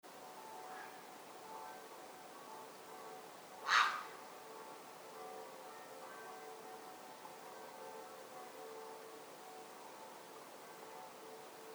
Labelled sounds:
Grey Heron (Ardea cinerea)
- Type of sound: call
- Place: Bobingen / Schwettinger -in Bayern, Germany
- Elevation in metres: 516
- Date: 2018-11-10